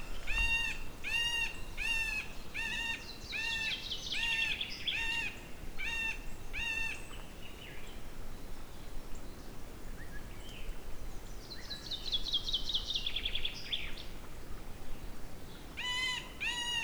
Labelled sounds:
Middle Spotted Woodpecker (Dendrocoptes medius)
- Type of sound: song
- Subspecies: medius
- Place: Király-rét (near Szokolya), Vác District, Pest County, Hungary
- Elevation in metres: 320
- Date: 2013-04-14 11:30